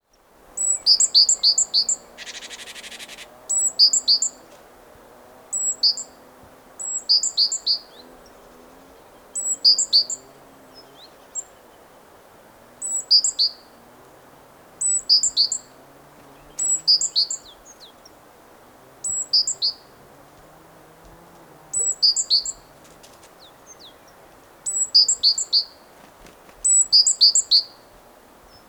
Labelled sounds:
Great Tit (Parus major)
- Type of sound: alarm call
- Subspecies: major
- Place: Montirat, Tarn, Occitanie, France
- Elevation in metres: 300
- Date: 2017-02-25 17:05